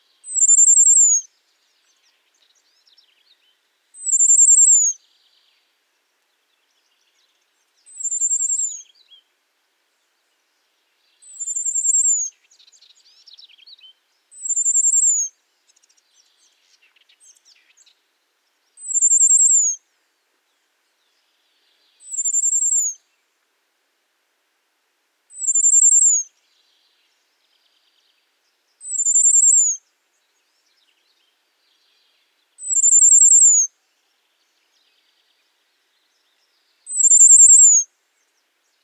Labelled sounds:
Great Inca Finch (Incaspiza pulchra)
- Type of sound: song